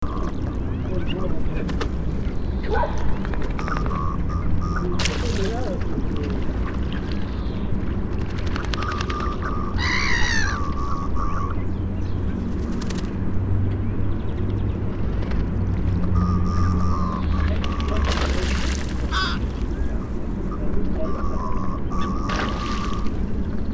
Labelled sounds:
Common Merganser (Mergus merganser)
- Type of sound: song
- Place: Geneva, Genève, Geneva, Switzerland
- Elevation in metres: 380
- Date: 2004-03-10 11:00